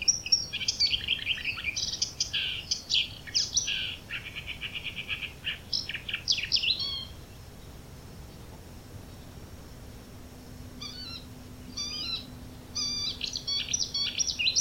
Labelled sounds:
Marsh Warbler (Acrocephalus palustris)
- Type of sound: song